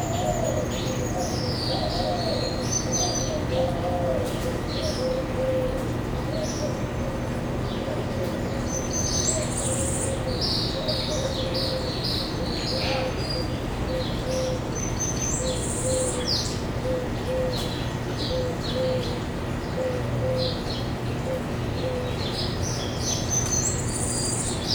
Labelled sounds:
Plain Pigeon (Patagioenas inornata)
- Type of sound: song